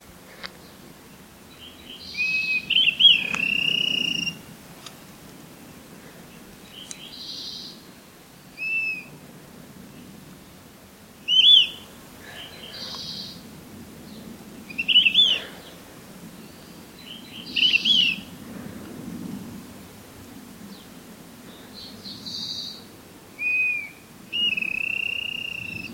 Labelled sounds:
Dusky-capped Flycatcher (Myiarchus tuberculifer)
- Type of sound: call, song
- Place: AZFO Expedition camp near Reavis Ranch, Superstition Mountains, Maricopa County, Arizona, United States
- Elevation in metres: 1500
- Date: 2016-05-07 19:14